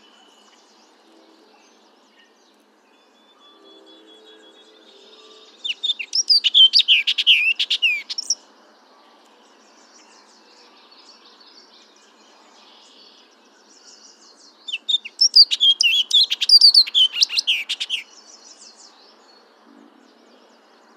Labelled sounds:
Orchard Oriole (Icterus spurius)
- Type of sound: song